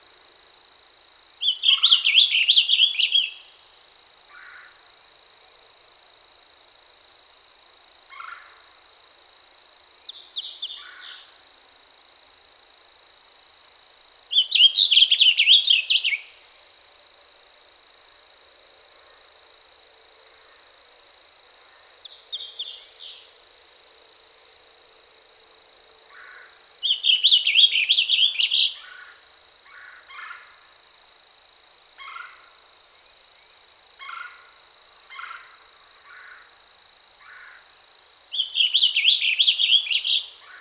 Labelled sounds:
Blue Grosbeak (Passerina caerulea)
- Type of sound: song